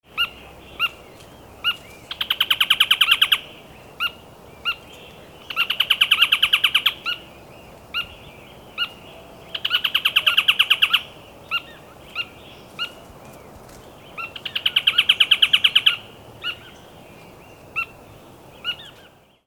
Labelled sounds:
Ochre-flanked Tapaculo (Eugralla paradoxa)
- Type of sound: song
- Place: Cerro Nielol, Temuco, IX Region, Chile
- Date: 2003-02-19